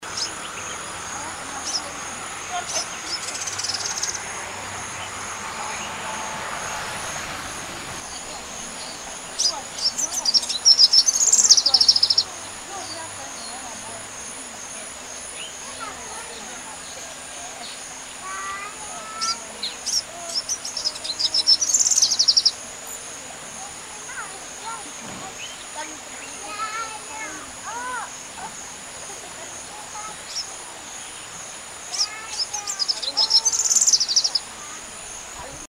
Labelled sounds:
Olive-bellied Sunbird (Cinnyris chloropygius)
- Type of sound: song
- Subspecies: chloropygius
- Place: Boseme Inn, Mundemba, Cameroon
- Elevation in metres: 100
- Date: 2012-03-28
- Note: Singing from a palm but quietly, two people talking on a bench close to where I was recording